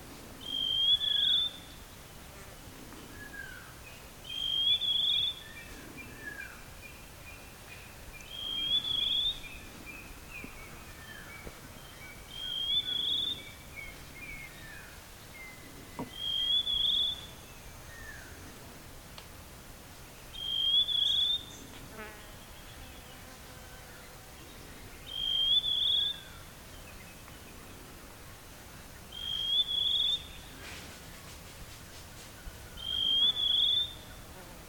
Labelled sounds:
Grey Tit-Flycatcher (Myioparus plumbeus)
- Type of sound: song